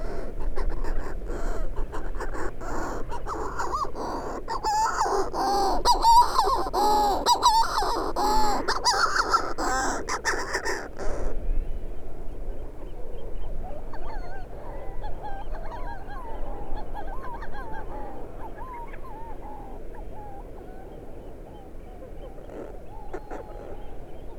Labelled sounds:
Manx Shearwater (Puffinus puffinus)